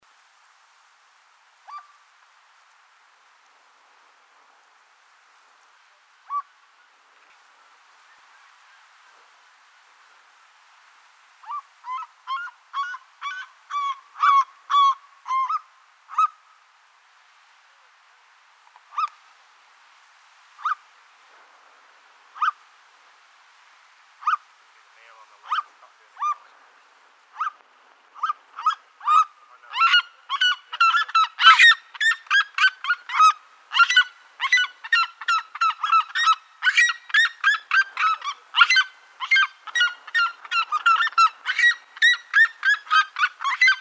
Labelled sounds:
Red-legged Seriema (Cariama cristata)
- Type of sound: song
- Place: Lomas de Arena, Santa Cruz, Bolivia
- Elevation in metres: 420
- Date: 2009-09-14 10:30
- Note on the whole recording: Duet from a pair responding to playback and sitting very close together on ground on rise with open campo with a few scattered bushes. Both tugged heads back until they touched their backs as they sang. The bird giving the longer series regularly turned its head, whereas the bird with the shorter phrases tended to look straight ahead. Wind